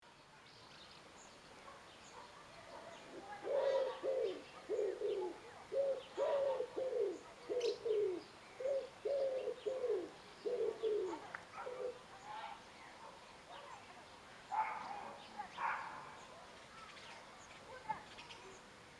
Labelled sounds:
Common Wood Pigeon (Columba palumbus)
- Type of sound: flight call, song
- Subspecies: palumbus
- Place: Toky, Pidvolochys'kyi district, Ternopil's'ka oblast, Ukraine
- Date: 2017-07-18 20:32